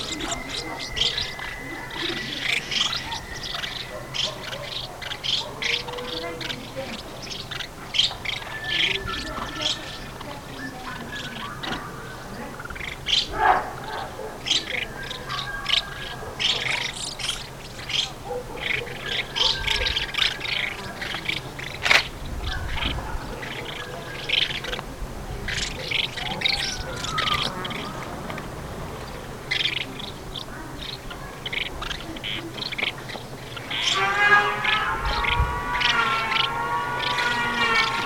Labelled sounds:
Common House Martin (Delichon urbicum)